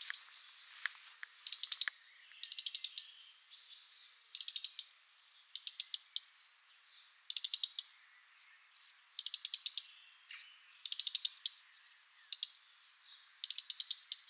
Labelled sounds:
European Robin (Erithacus rubecula)
- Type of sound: alarm call